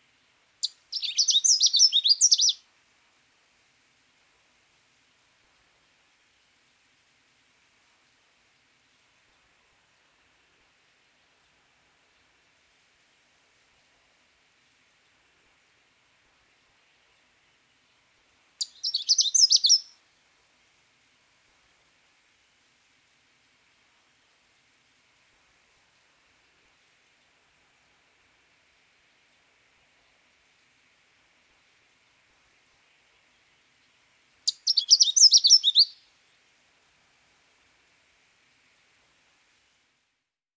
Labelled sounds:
Canada Warbler (Cardellina canadensis)
- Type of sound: song